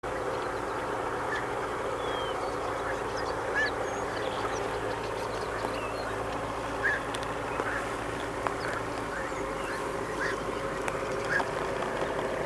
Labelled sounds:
Black-crowned Night Heron (Nycticorax nycticorax)
- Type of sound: flight call
- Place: Kitab, Kitab District, Kashkadarya Province, Uzbekistan
- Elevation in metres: 650
- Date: 2014-05-11 05:00